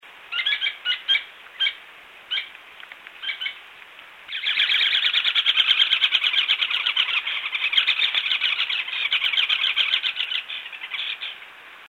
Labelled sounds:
Rusty-backed Spinetail (Cranioleuca vulpina)
- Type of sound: song
- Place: Reserva Ecológica Amadeu Botelho, Jaú, São Paulo, Brazil
- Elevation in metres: 556
- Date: 2005-09-30 08:15